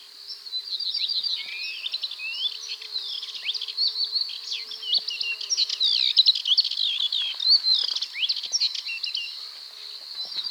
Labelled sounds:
Spectacled Warbler (Curruca conspicillata)
- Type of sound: flight call, song, song in flight
- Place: Puimoisson, Alpes-de-Haute-Provence, Provence-Alpes-Côte d'Azur, France
- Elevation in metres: 650
- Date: 2018-06-17 06:30